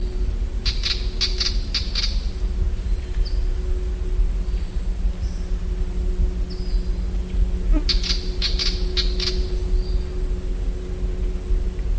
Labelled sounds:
Willie Wagtail (Rhipidura leucophrys)
- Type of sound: alarm call
- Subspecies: melaleuca
- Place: Amamapare, Freeport, Papua, Indonesia
- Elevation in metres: 10
- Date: 1997-01-24 10:48